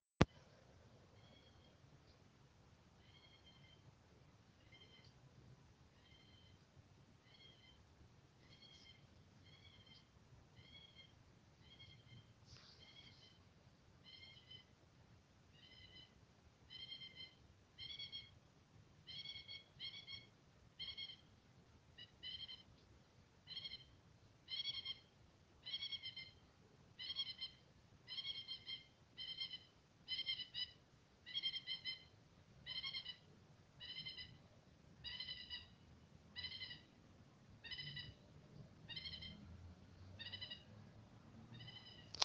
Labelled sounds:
Peruvian Thick-knee (Burhinus superciliaris)
- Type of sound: flight call, nocturnal flight call
- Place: San Borja, Provincia de Lima, Municipalidad Metropolitana de Lima, Peru
- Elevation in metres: 160
- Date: 2020-06-24 20:00